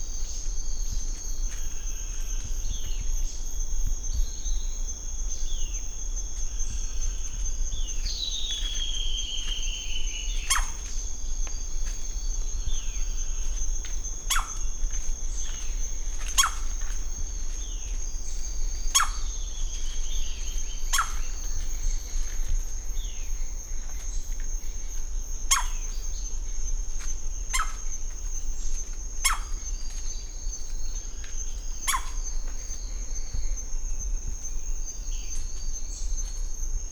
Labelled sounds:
Stresemann's Bristlefront (Merulaxis stresemanni)
- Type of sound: call